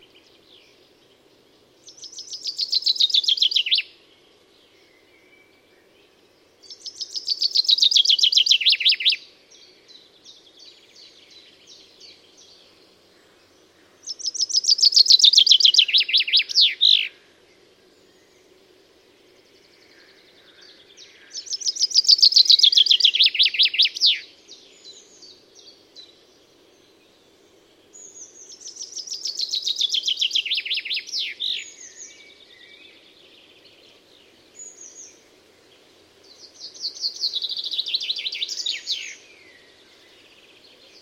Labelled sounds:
Common Chaffinch (Fringilla coelebs)
- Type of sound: song
- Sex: male
- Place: Wyspa Sobieszewska, Poland